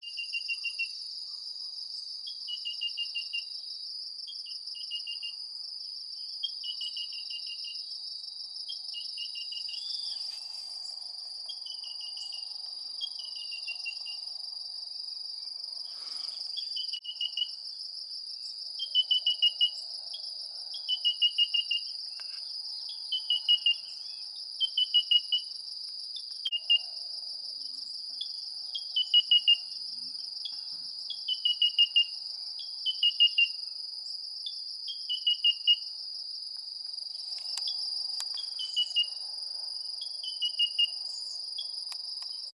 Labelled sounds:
Grey-breasted Crake (Laterallus exilis)
- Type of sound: alarm call
- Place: Vila Velha, Vila Velha, Espírito Santo, Brazil
- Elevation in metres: 3
- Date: 2015-08-21 08:30
- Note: Essa gravação foi feita em uma região de Alagados, o solo de brejo, uma ave bem difícil de ser registrada por foto